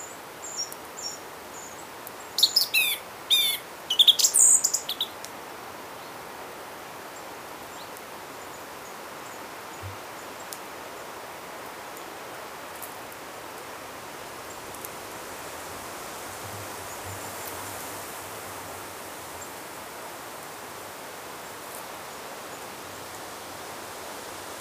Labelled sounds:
Song Thrush (Turdus philomelos)
- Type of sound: song